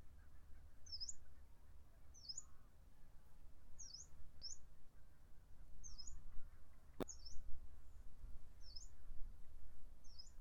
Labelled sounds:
Yellow-browed Warbler (Phylloscopus inornatus)
- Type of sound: call